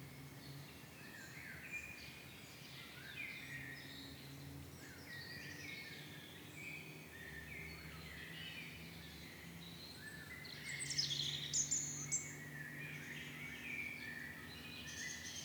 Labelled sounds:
European Robin (Erithacus rubecula)
- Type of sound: song